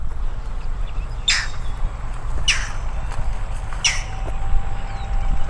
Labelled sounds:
Striated Heron (Butorides striata)
- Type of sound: call
- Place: Valley of the Utcubamba, between Bagua and La Florida, Amazonas, Peru
- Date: 2006-09-21 15:00
- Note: In rice paddies